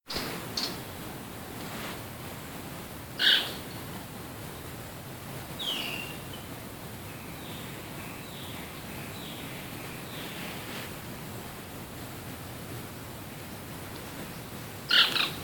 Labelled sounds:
Golden-collared Manakin (Manacus vitellinus)
- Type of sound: call
- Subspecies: amitinus
- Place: Isla Escudo de Veraguas, Panama
- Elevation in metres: 30
- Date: 2014-09-27 13:30
- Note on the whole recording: There were at least 4 female/juvenile Golden-collared Manakin where I was. Really tame compared with the ones on mainland